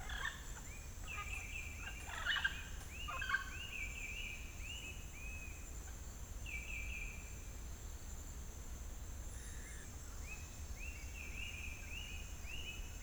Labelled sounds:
Southern Mealy Amazon (Amazona farinosa)
- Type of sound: song